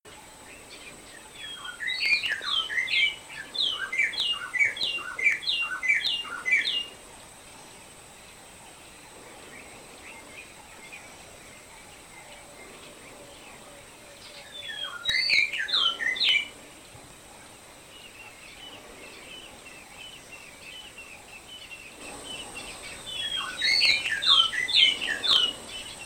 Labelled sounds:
White-browed Robin-Chat (Cossypha heuglini)
- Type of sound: call, dawn song, duet
- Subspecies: heuglini
- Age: adult
- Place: Lake Mburo Tented Camp, Uganda
- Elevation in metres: 1300
- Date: 2018-05-26 05:30
- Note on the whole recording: Singing in thicket by the tent